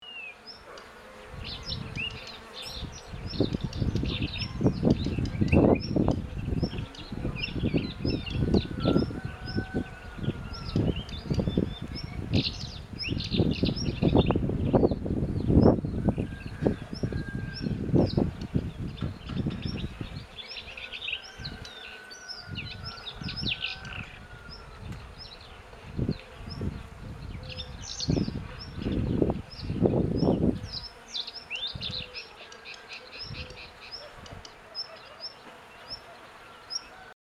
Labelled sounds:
Black Redstart (Phoenicurus ochruros)
- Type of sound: call
- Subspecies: gibraltariensis
- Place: Toky, Pidvolochys'kyi district, Ternopil's'ka oblast, Ukraine
- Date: 2019-04-19 12:59